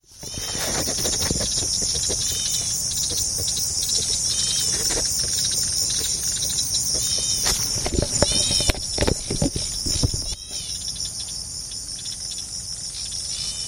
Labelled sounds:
Manchurian Reed Warbler (Acrocephalus tangorum)
- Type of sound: alarm call
- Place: Chuping, Perlis, Perlis, Malaysia
- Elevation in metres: 50
- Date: 2013-11-19 08:30
- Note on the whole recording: Bird was calling agitatedly from thick tall grass in response to playback of a recording of the song. First record for Malaysia. Recording amplified in post-processing